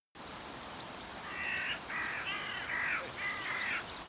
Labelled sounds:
European Serin (Serinus serinus)
- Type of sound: flight call
- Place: Leusden, Leusden, Utrecht, Netherlands
- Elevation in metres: 10
- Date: 2021-03-26 08:42